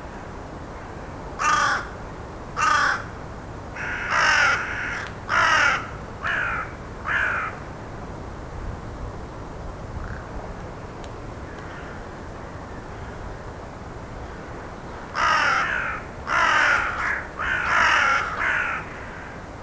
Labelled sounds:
Hooded Crow (Corvus cornix)